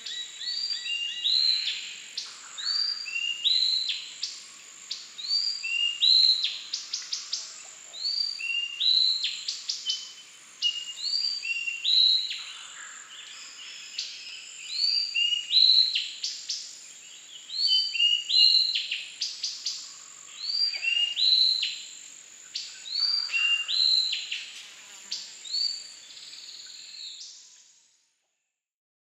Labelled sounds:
Yellow-breasted Boatbill (Machaerirhynchus flaviventer)
- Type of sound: song